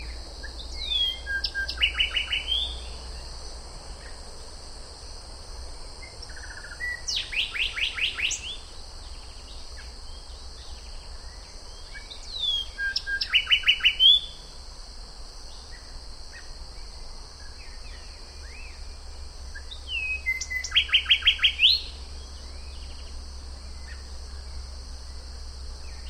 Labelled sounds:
Sinaloa Wren (Thryophilus sinaloa)
- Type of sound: song
- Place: El cobano, Colima, Mexico
- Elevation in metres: 800
- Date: 2016-05-16 19:30